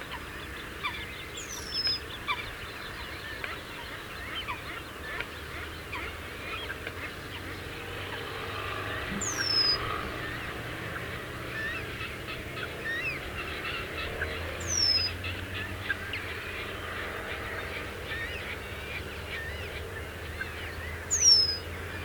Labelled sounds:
Eurasian Penduline Tit (Remiz pendulinus)
- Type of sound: song